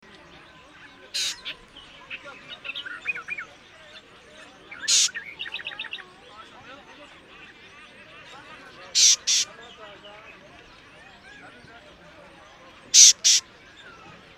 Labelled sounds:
Rattling Cisticola (Cisticola chiniana)
- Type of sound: call
- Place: Lake Awassa, Ethiopia
- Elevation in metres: 1700
- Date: 2015-01-10 08:30
- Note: natural vocalization; calls from a single bird moving through a dense hedge adjacent to a housing compound. An unfortunate amount of human caused noise at this busy location